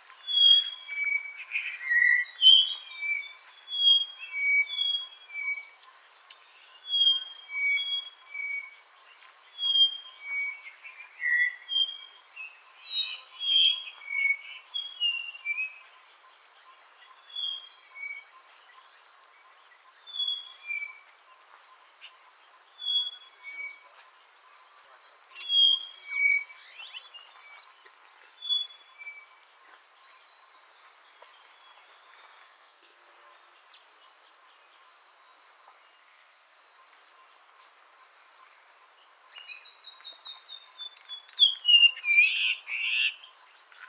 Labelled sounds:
Brown-throated Wattle-eye (Platysteira cyanea)